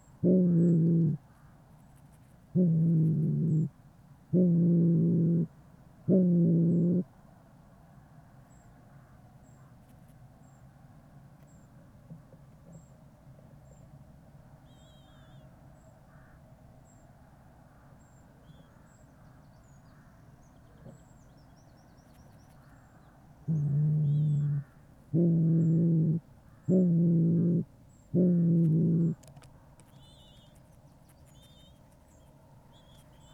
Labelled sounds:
Stock Dove (Columba oenas)
- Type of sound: call